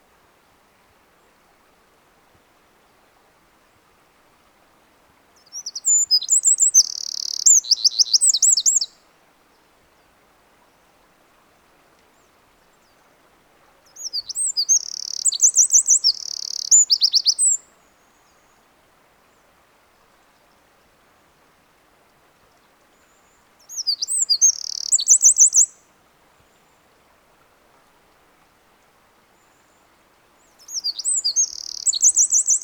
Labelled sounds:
Eurasian Wren (Troglodytes troglodytes)
- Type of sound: song